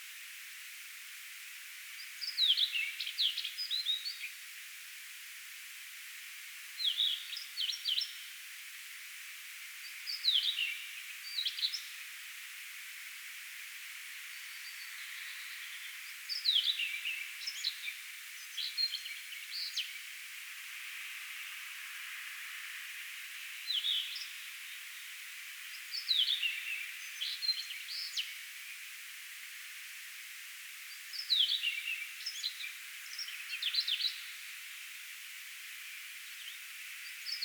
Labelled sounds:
Siberian Rubythroat (Calliope calliope)
- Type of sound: song